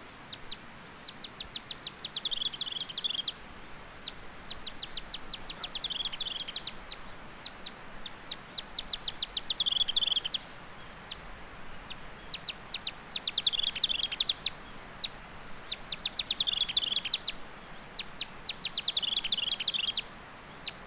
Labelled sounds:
Buff-winged Cinclodes (Cinclodes fuscus)
- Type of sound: song